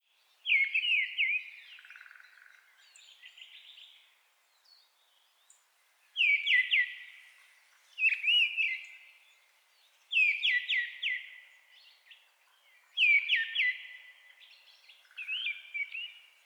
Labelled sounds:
Mistle Thrush (Turdus viscivorus)
- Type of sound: song
- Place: Frankfurt Airport (near Rüsselsheim am Main), Darmstadt, Hessen, Germany
- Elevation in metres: 100
- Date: 2021-03-07 08:30